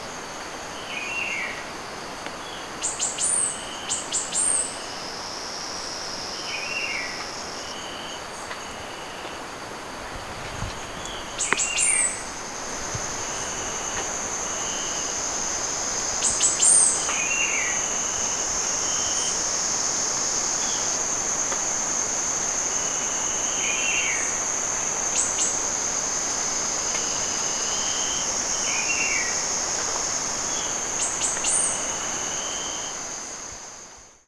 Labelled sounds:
Black-and-gold Tanager (Bangsia melanochlamys)
- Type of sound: song